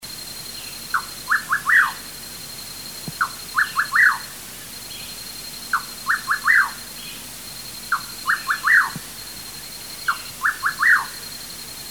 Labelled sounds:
Rufous Nightjar (Antrostomus rufus)
- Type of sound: song
- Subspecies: rutilus
- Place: Salta: Quebrada de la Horqueta 1, Argentina
- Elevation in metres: 1021
- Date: 2017-11-18 05:47